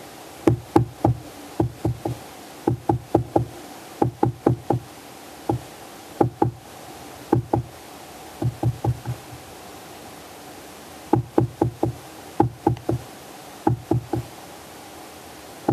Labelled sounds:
Black Woodpecker (Dryocopus martius)
- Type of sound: drumming